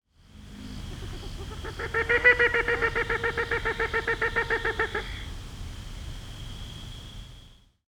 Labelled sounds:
Grey Teal (Anas gracilis)
- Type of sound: call
- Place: Mount Wood Homestead area, Sturt NP, New South Wales, Australia
- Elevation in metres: 130
- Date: 2020-08-27 22:00